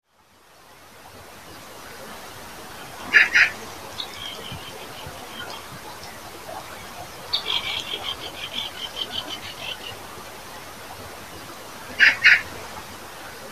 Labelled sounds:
Eurasian Magpie (Pica pica)
- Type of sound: call
- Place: Zlatinata, Strelcha, Pazardzhik Province, Bulgaria
- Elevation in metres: 480
- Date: 2015-12-30 15:12